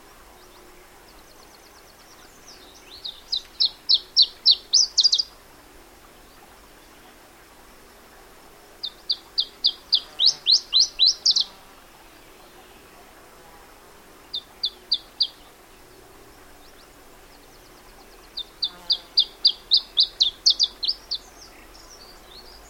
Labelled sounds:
Iberian Chiffchaff (Phylloscopus ibericus)
- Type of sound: song